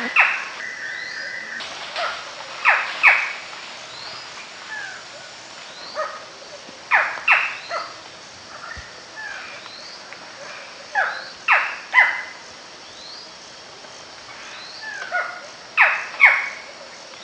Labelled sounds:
Barred Forest Falcon (Micrastur ruficollis)
- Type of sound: song